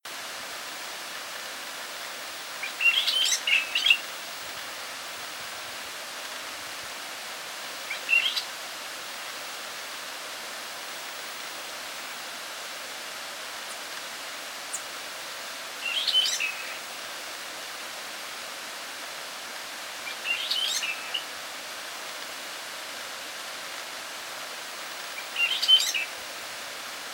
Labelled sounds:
Reunion Bulbul (Hypsipetes borbonicus)
- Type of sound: call
- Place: Saint-Denis, Saint Denis, France
- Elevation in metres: 1300
- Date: 2016-02-28 14:00
- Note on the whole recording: Song given by a single individual in the canopy of climax rainforest on a rainy day